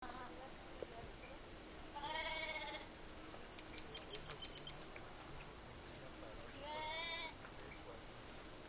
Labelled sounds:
Chestnut Piculet (Picumnus cinnamomeus)
- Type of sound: song
- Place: Perico, Riohacha, La Guajira, Colombia
- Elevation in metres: 5
- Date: 2010-02-06 08:30